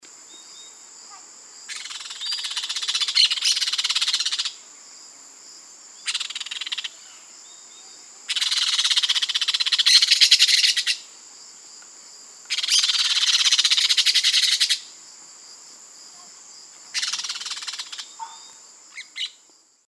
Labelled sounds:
Yellow-chevroned Parakeet (Brotogeris chiriri)
- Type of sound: call
- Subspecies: chiriri
- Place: Pirapora, MG. Rio das Velhas, Brazil
- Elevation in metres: 540
- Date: 2002-02-11 17:44